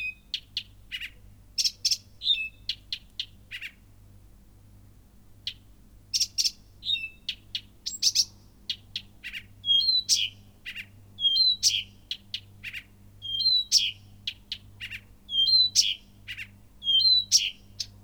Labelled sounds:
Blyth's Reed Warbler (Acrocephalus dumetorum)